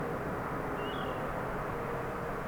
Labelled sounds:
Water Rail (Rallus aquaticus)
- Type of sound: nocturnal flight call
- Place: Lokeren, Oost-Vlaanderen, Vlaanderen, Belgium
- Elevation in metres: 10
- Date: 2020-06-12 01:18